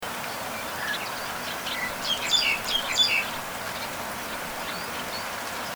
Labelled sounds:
Black-collared Starling (Gracupica nigricollis)
- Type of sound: song
- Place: Hong Kong, North District, New Territories, China
- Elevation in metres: 5
- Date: 2013-11-09 09:12